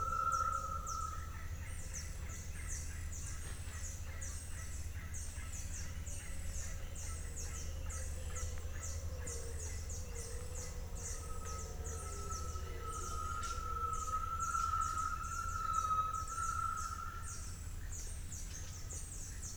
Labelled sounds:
Great Tinamou (Tinamus major)
- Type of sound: song